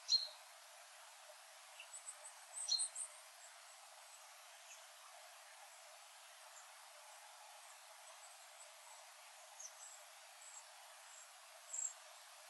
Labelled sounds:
Goldcrest (Regulus regulus)
- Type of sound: call